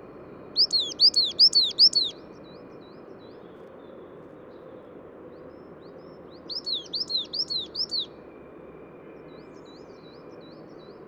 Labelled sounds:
Coal Tit (Periparus ater)
- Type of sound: song